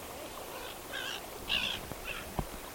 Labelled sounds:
Brown-headed Gull (Chroicocephalus brunnicephalus)
- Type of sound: flight call
- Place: Koko Nur, QingHai Lake, Qinghai province, China
- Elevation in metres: 3200
- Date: 2014-07-02 07:00
- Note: A couple of birds in flight